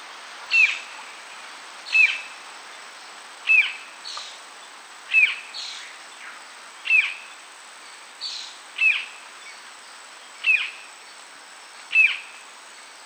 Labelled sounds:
White-browed Antbird (Myrmoborus leucophrys)